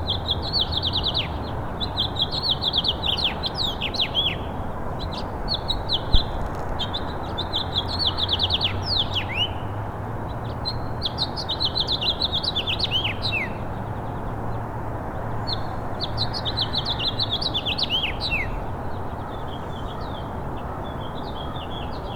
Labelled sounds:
House Finch (Haemorhous mexicanus)
- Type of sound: song